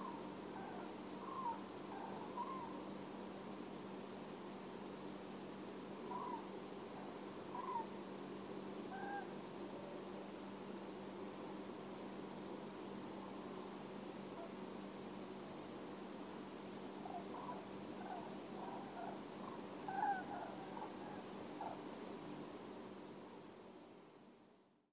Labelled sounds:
Common Crane (Grus grus)